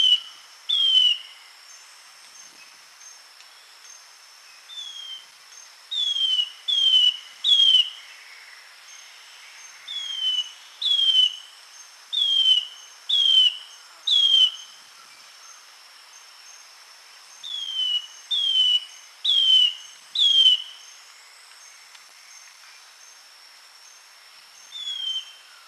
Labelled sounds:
Alagoas Antwren (Myrmotherula snowi)